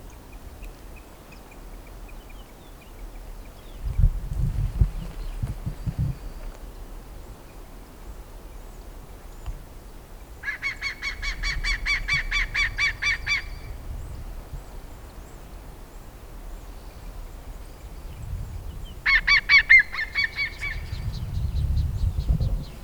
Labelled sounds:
Black-chested Buzzard-Eagle (Geranoaetus melanoleucus)
- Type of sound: flight call